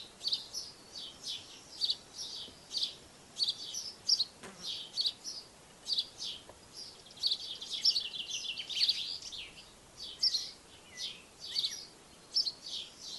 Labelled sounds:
House Sparrow (Passer domesticus)